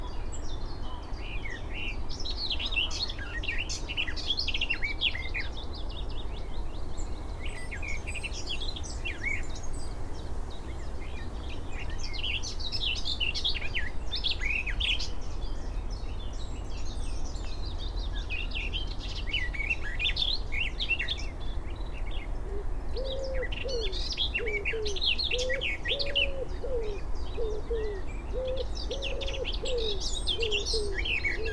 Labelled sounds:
Garden Warbler (Sylvia borin)
- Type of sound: song
- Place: Great Britain (near Thorpe on the Hill), Lincolnshire, England, United Kingdom
- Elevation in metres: 10
- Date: 2021-05-20 08:30